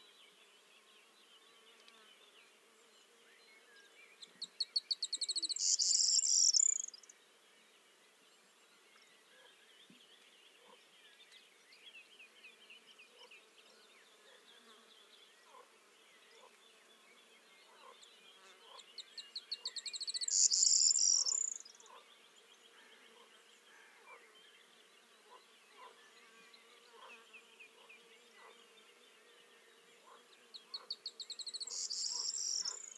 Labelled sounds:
Corn Bunting (Emberiza calandra)
- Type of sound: song